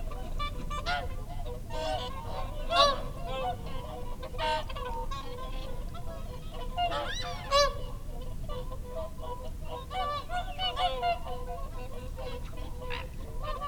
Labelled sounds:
Whooper Swan (Cygnus cygnus)